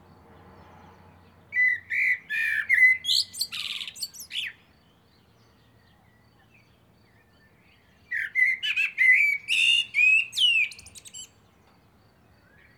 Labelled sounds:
Common Blackbird (Turdus merula)
- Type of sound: song